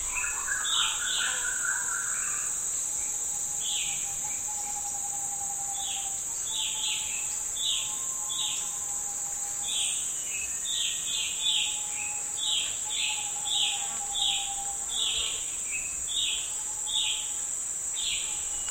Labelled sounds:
Yellow-bellied Bulbul (Alophoixus phaeocephalus)
- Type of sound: call
- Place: Menanggol tributary, Lower Kinabatangan River, Sabah, Borneo, Malaysia
- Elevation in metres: 10
- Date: 2013-08-21 08:00